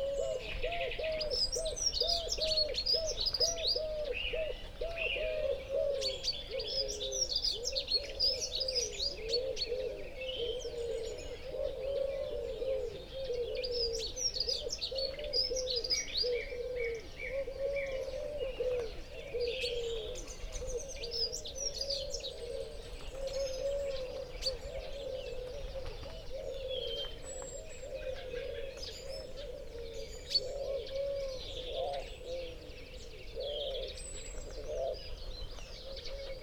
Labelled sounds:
Dunnock (Prunella modularis)